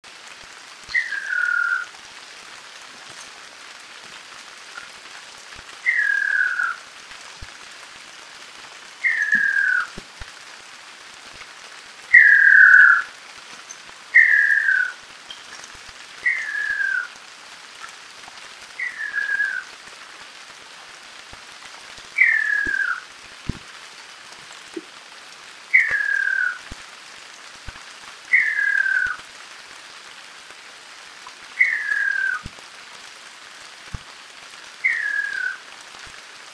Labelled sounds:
Black-throated Trogon (Trogon rufus)
- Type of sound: song
- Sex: female
- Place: PE Intervales, Ribeirao Grande, São Paulo, Brazil
- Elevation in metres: 950
- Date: 2018-09-13 8:22